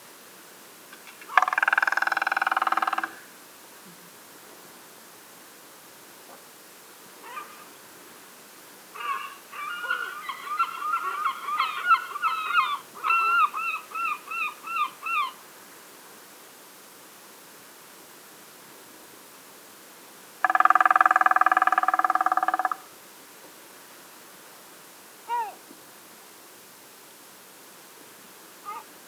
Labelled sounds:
Grey-headed Woodpecker (Picus canus)
- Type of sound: drumming
- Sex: male
- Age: adult
- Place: Greipstad, Tromsø, Troms, Norway
- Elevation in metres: 30
- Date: 2020-04-17 06:00
- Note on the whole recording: Mixpre3 II & Telinga MK2 directed pilons ab 100 meters away. Full gain 32 bit float file and then normalized in Audition and further edit in Audicity